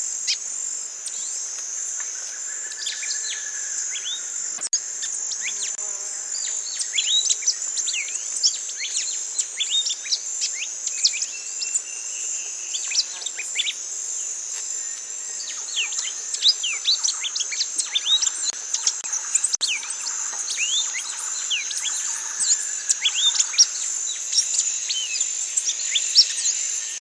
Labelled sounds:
White-lored Euphonia (Euphonia chrysopasta)
- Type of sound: song